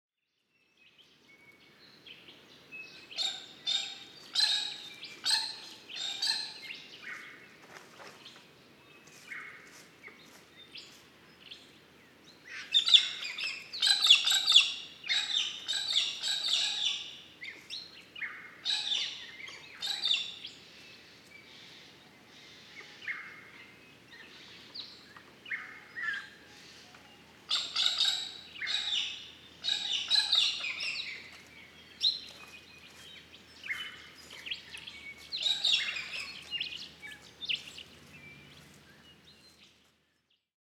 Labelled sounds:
Galah (Eolophus roseicapilla)
- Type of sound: call
- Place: Duck Creek, Bogan Shire Council, New South Wales, Australia
- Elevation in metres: 160
- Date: 2020-08-31 08:00